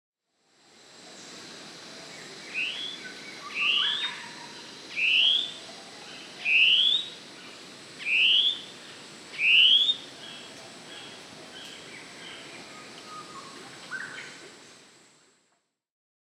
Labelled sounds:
Spectacled Monarch (Symposiachrus trivirgatus)
- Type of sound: song
- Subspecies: melanorrhous
- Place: Julatten, Mareeba Shire, Queensland, Australia
- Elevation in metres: 460
- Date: 2020-01-14 08:30